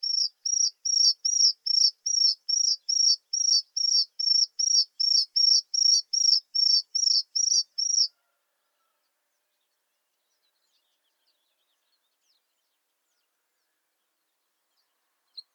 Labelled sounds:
Bluethroat (Luscinia svecica)
- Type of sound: song